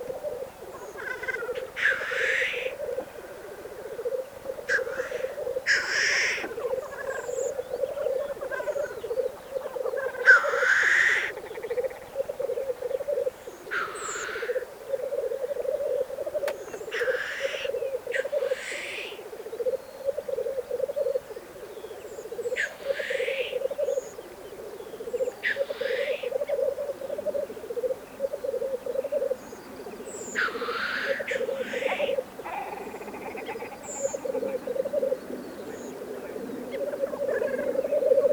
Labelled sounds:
Black Grouse (Lyrurus tetrix)